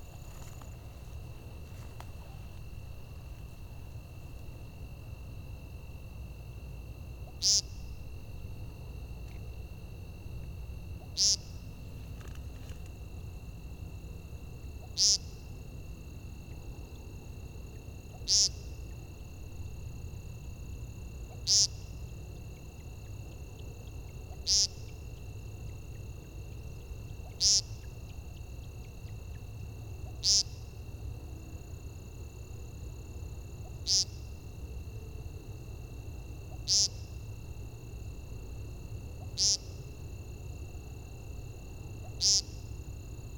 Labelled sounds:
American Woodcock (Scolopax minor)
- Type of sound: call